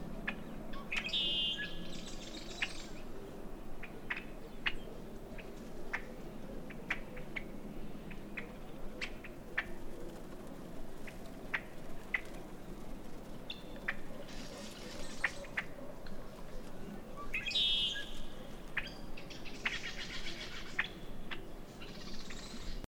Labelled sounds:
Red-winged Blackbird (Agelaius phoeniceus)